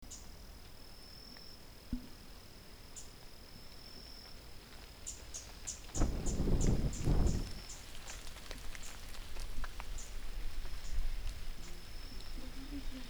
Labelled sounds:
Nilgiri Flowerpecker (Dicaeum concolor)
- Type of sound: call
- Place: Old Valparai, India
- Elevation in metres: 1100
- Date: 2021-01-17 08:30